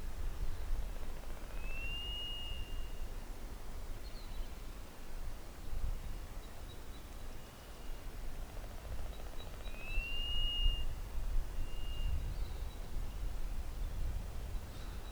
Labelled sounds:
Eastern Clapper Lark (Mirafra fasciolata)
- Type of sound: call